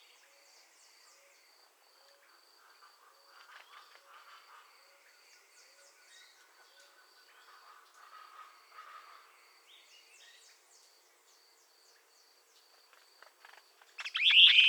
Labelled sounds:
Yellow-bellied Elaenia (Elaenia flavogaster)
- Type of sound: song